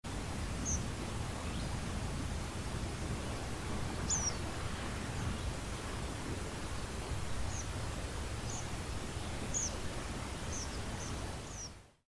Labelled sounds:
Red-throated Pipit (Anthus cervinus)
- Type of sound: flight call
- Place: Helsinki, Santahamina, Finland
- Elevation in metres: 10
- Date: 2022-08-28 06:54
- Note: call at about 4 sec